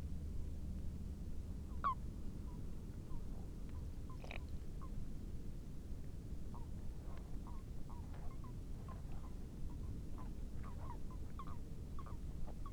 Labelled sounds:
Common Toad (Bufo bufo)
- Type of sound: advertisement call